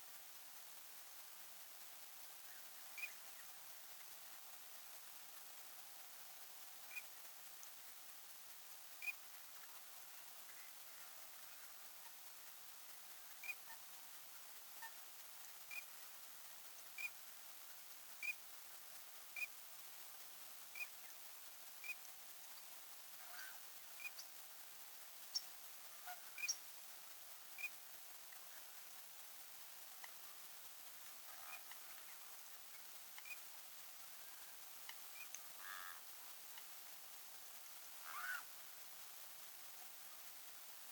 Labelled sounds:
Eurasian Teal (Anas crecca)
- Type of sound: call
- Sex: male
- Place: Tacumshin Lake (East End), County Wexford, Ireland
- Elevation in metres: 0
- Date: 2024-02-26 19:30